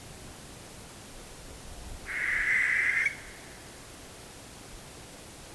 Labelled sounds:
Western Barn Owl (Tyto alba)
- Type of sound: call
- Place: Vitrac-Saint-Vincent, Charente, Nouvelle-Aquitaine, France
- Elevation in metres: 150
- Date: 2022-02-12 03:30
- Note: Recorded with an Audiomoth. In a village, not far from a bell tower and uninhabited house